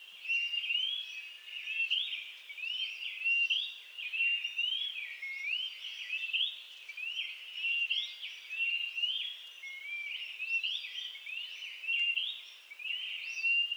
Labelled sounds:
Greater Pewee (Contopus pertinax)
- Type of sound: dawn song